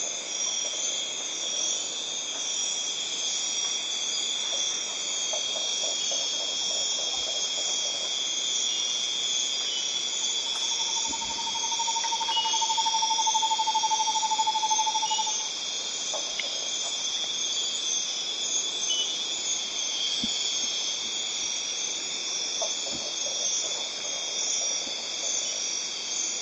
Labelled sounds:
Foothill Screech Owl (Megascops roraimae)
- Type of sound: song